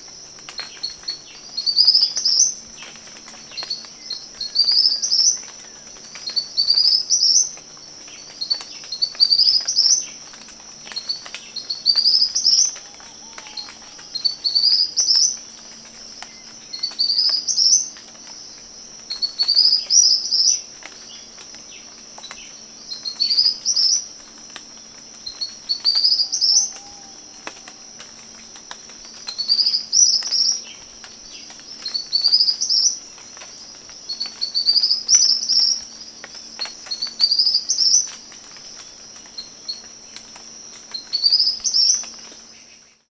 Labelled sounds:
Tropical Kingbird (Tyrannus melancholicus)
- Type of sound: dawn song